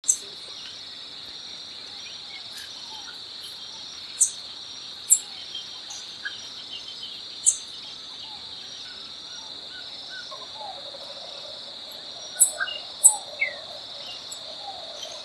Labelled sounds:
Orange-headed Tanager (Thlypopsis sordida)
- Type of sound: call
- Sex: female, male
- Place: Pisicultura - Goiânia, Goiânia, Goiás, Brazil
- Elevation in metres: 700
- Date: 2018-07-20 8:48